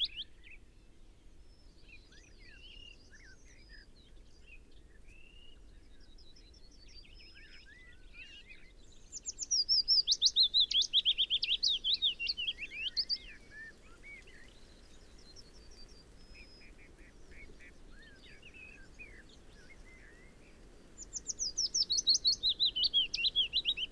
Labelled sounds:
Willow Warbler (Phylloscopus trochilus)
- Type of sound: song